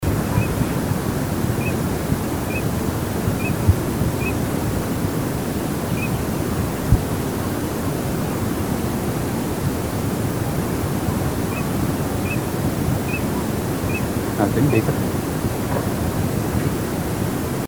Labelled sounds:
Eurasian Teal (Anas crecca)
- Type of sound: call
- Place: Tryggelev Nor, Denmark
- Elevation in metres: 1
- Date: 1988-04-18
- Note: Tape ref. A_495-506